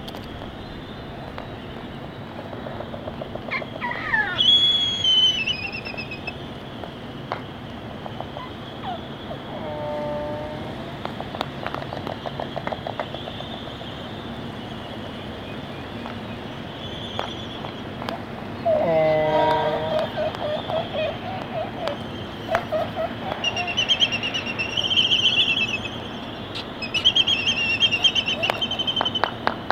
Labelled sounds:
Laysan Albatross (Phoebastria immutabilis)